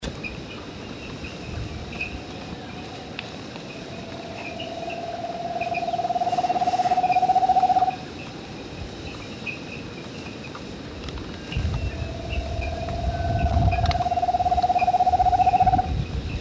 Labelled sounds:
Undulated Antpitta (Grallaria squamigera)
- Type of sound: song
- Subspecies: squamigera
- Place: Imbabura: Intag: Laguna Cuicocha-Apuela road, Ecuador
- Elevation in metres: 3200
- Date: 1995-01-06 06:00